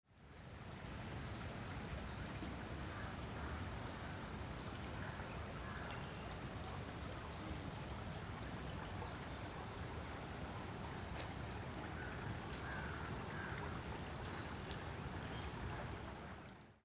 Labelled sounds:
Lemon-rumped Warbler (Phylloscopus chloronotus)
- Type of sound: call
- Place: New Delhi, South Delhi, Delhi, India
- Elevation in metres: 240
- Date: 2017-01-19 10:30
- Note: The bird was foraging in the mid storey and undergrowth close to a stream